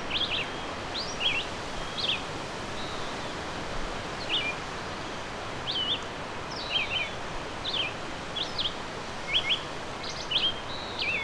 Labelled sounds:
Red-eyed Vireo (Vireo olivaceus)
- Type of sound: song